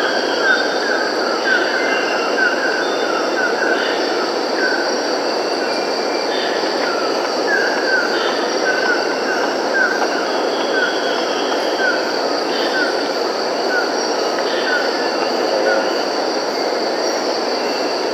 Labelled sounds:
Ruddy Kingfisher (Halcyon coromanda)
- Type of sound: call